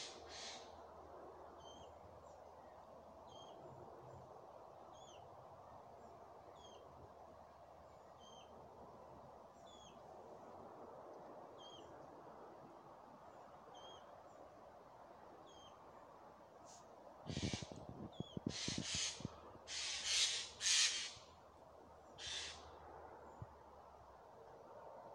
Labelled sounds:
Wood Warbler (Phylloscopus sibilatrix)
- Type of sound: call